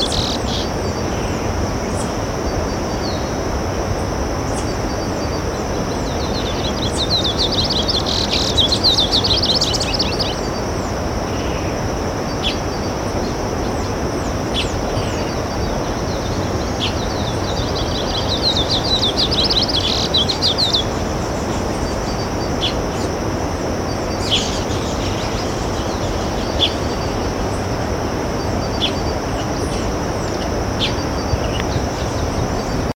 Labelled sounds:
Variable Seedeater (Sporophila corvina)